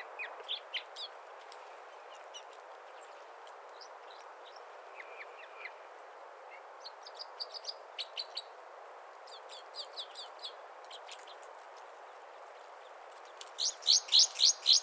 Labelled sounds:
Two-barred Crossbill (Loxia leucoptera)
- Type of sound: song